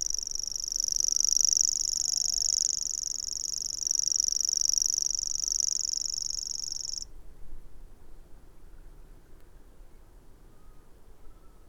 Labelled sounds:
Common Grasshopper Warbler (Locustella naevia)
- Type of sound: song